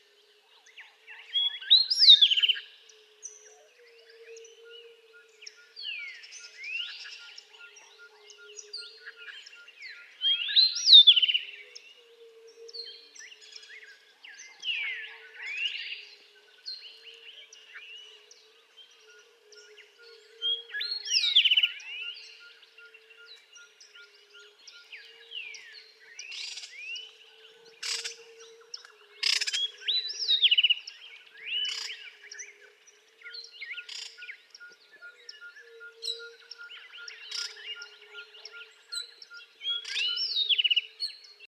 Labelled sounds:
Happy Wren (Pheugopedius felix)